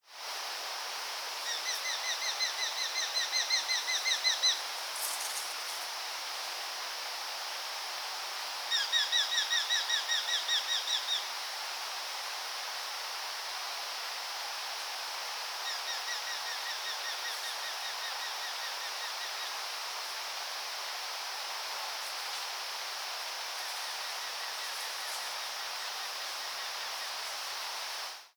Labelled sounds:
Eurasian Hobby (Falco subbuteo)
- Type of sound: call
- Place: Offenbach (near Langen), Darmstadt, Hessen, Germany
- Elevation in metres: 110
- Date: 2022-08-23 20:30